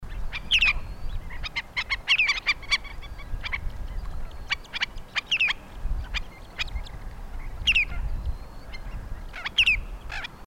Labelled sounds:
Short-billed Dowitcher (Limnodromus griseus)
- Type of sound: call
- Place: Glendale Recharge Ponds, Maricopa County, Arizona, United States
- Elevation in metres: 320
- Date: 2014-08-18 19:07